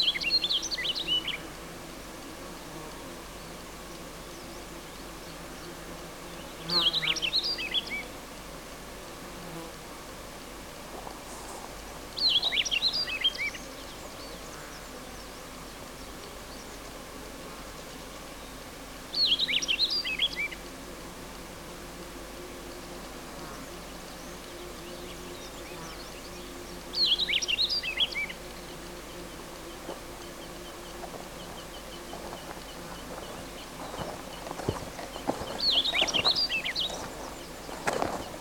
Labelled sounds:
Rustic Bunting (Emberiza rustica)
- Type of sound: song